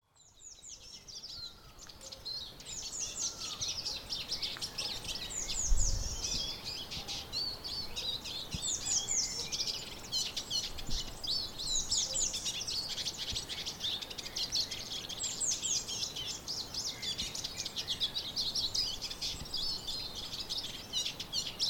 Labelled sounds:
Eurasian Siskin (Spinus spinus)
- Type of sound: song
- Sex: male
- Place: Civitella del Tronto, TE, Italy
- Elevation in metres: 600
- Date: 2022-04-10 09:30
- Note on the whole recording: Singing from a Spruce among buildings